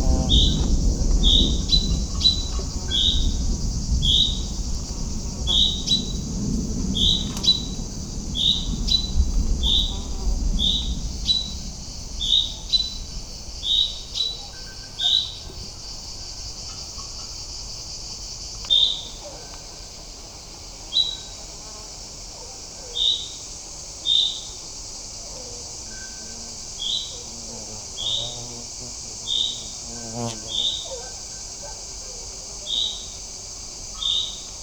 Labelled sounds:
Common Chaffinch (Fringilla coelebs)
- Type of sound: call